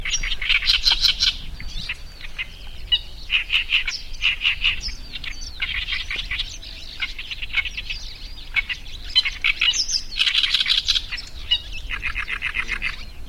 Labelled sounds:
Oriental Reed Warbler (Acrocephalus orientalis)
- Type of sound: song
- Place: Bayan Nuur, Mongolia
- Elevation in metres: 950
- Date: 2016-06-07 08:00